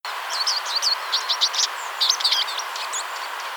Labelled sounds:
Eurasian Siskin (Spinus spinus)
- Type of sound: song
- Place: Baikal Ringing Station, Tankhoy, Irkutsk, Russian Federation
- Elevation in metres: 440
- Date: 2018-05-16 05:35
- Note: Volume increase and high pass filter used. Birds having a short rest on migration